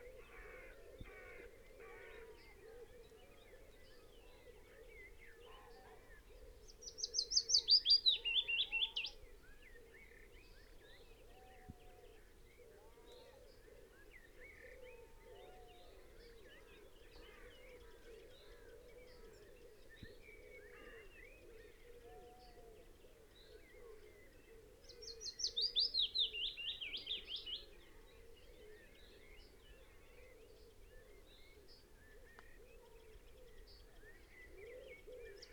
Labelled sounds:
Willow Warbler (Phylloscopus trochilus)
- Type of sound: song